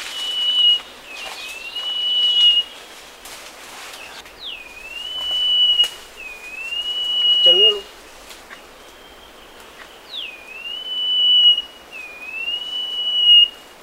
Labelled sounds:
Crossley's Vanga (Mystacornis crossleyi)
- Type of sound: song